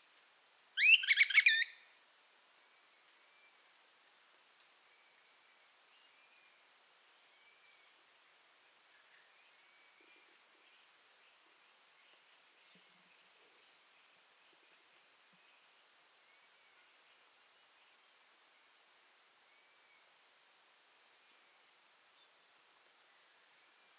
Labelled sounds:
Nutting's Flycatcher (Myiarchus nuttingi)
- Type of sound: call